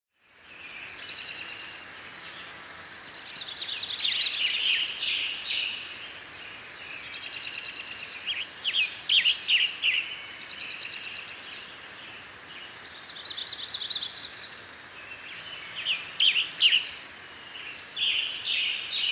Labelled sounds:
Chipping Sparrow (Spizella passerina)
- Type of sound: song
- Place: Grand Teton National Park, Lupine Meadows Trail, Teton County, Wyoming, United States
- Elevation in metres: 2100
- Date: 2015-06-02 11:04
- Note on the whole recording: not seen in forest opening